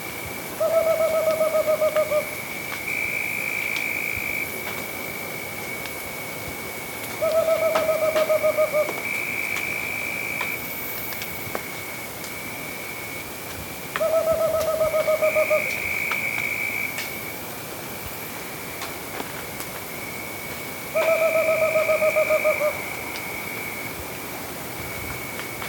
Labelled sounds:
White-throated Screech Owl (Megascops albogularis)
- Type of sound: song